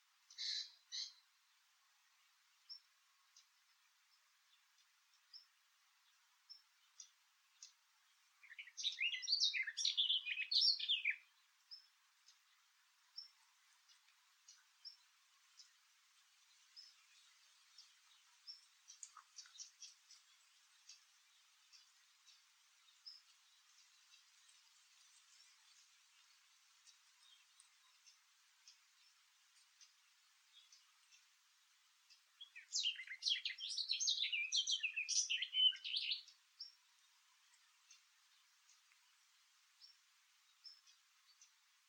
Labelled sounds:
Barred Warbler (Curruca nisoria)
- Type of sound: song